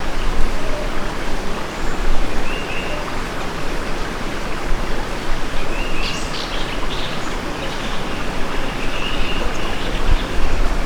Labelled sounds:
Red-tailed Vanga (Calicalicus madagascariensis)
- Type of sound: song
- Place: Amber Mountain National Park, Madagascar
- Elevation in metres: 1100
- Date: 2020-10-20 16:10